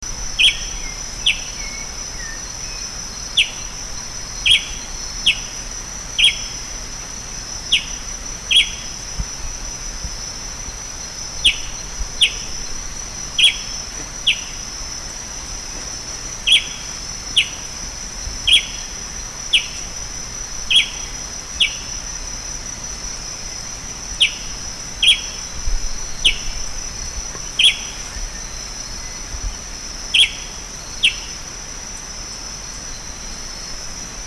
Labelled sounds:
Ruby-crowned Tanager (Tachyphonus coronatus)
- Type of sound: song
- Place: RPPN Prima Luna, Nova Trento, Santa Catarina, Brazil
- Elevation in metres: 380
- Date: 2010-01-20 06:00